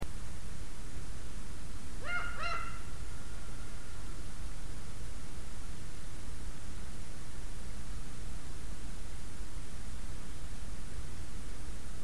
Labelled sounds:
Eurasian Eagle-Owl (Bubo bubo)
- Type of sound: call
- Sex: female
- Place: Flüh, Dorneck, Solothurn, Switzerland
- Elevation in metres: 420
- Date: 2017-01-02 23:30